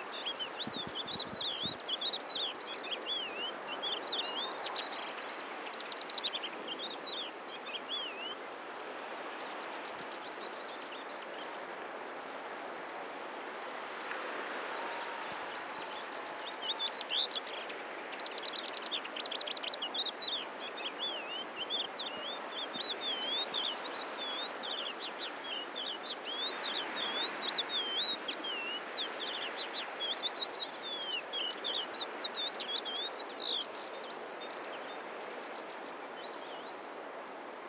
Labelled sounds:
Thekla's Lark (Galerida theklae)
- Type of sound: song